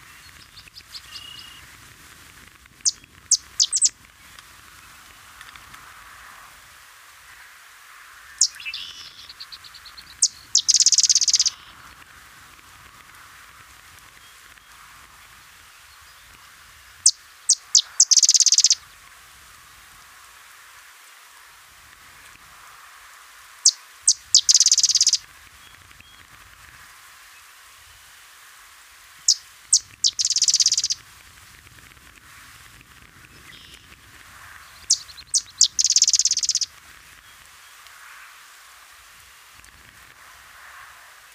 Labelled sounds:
Sedge Wren (Cistothorus stellaris)
- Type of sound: song